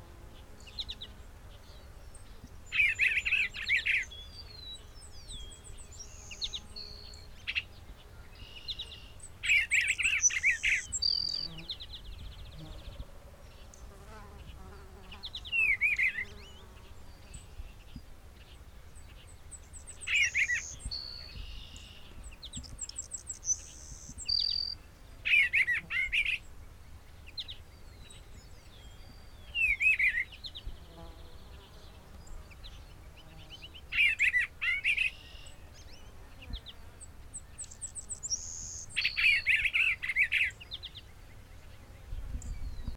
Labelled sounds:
Eastern Bluebird (Sialia sialis)
- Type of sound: song